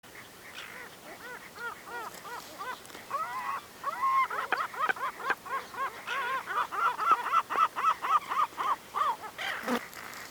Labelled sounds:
Caspian Gull (Larus cachinnans)
- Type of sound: song
- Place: Vorotynskiy rayon, Nizhegorodskaya oblast', Russian Federation
- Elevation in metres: 60
- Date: 2015-06-24 15:00